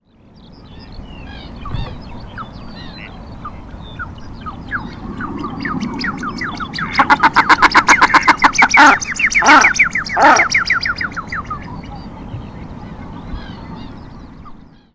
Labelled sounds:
Common Shelduck (Tadorna tadorna)
- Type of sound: call, song
- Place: North Norfolk District, Norfolk, England, United Kingdom
- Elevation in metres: 0
- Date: 2017-04-29 08:00